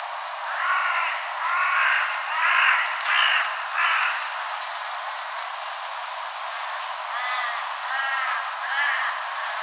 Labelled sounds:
Carrion Crow (Corvus corone)
- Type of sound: call
- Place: Baikal Ringing Station, Tankhoy, Irkutsk, Russian Federation
- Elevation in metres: 440
- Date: 2018-06-08 11:28